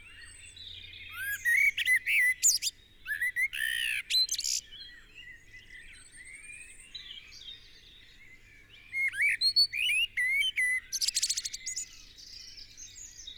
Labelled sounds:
Common Blackbird (Turdus merula)
- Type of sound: song